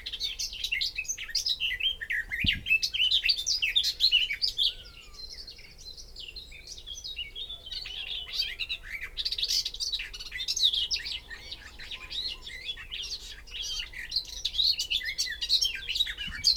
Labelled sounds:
Garden Warbler (Sylvia borin)
- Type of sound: song